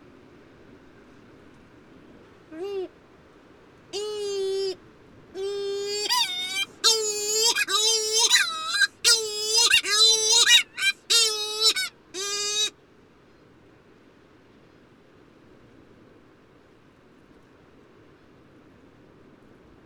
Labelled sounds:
Scopoli's Shearwater (Calonectris diomedea)
- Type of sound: song